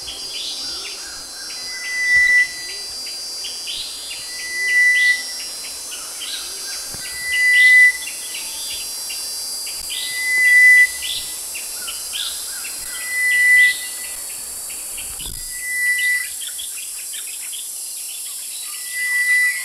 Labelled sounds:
Hook-billed Vanga (Vanga curvirostris)
- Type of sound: call